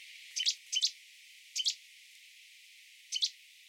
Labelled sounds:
Cetti's Warbler (Cettia cetti)
- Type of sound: call
- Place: Fleury, Aude, Languedoc-Roussillon, France
- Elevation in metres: 0
- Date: 2015-05-24 09:00